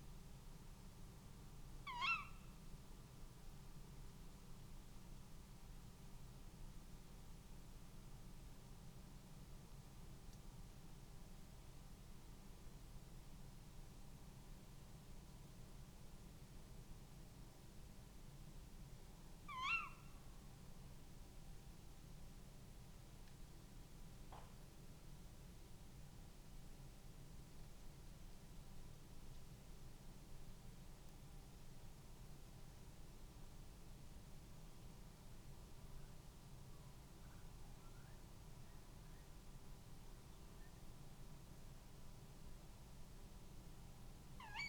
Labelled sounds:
Tawny Owl (Strix aluco)